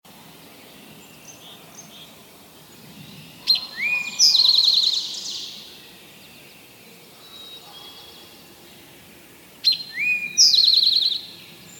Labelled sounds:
Eastern Towhee (Pipilo erythrophthalmus)
- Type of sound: song
- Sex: male
- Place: Beaver Brook Great Meadow, Hollis, Hillsborough County, New Hampshire, United States
- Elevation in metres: 60
- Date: 2018-05-04 07:00